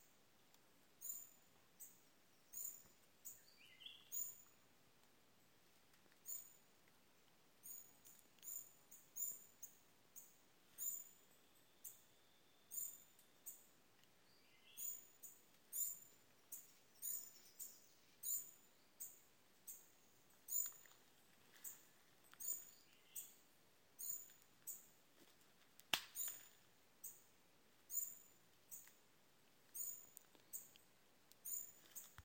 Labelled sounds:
Black-eared Hemispingus (Sphenopsis melanotis)
- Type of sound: song
- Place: Bellavista Cloud Forest Reserve, Ecuador
- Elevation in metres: 2200
- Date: 2020-06-04 17:30